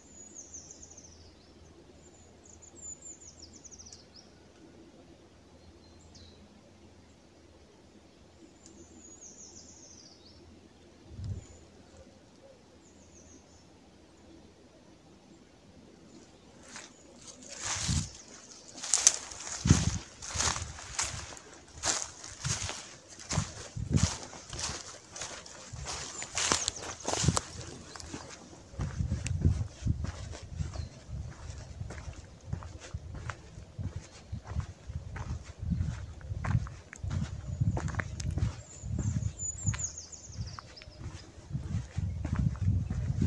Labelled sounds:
Eurasian Treecreeper (Certhia familiaris)